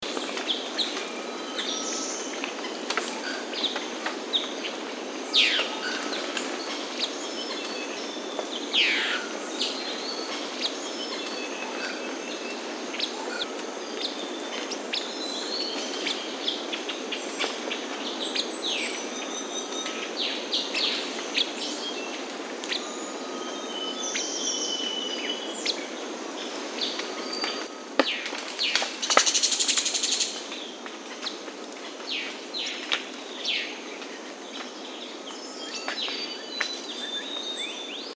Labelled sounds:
Grey-headed Parrotbill (Psittiparus gularis)
- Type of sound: call
- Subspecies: transfluvialis
- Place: Mishmi, nr Chidu (km10-12), Arunachal Pradesh, India
- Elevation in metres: 650
- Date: 2013-04-11 13:48
- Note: Fairly large group, probably about 20, feeding high in tall bamboo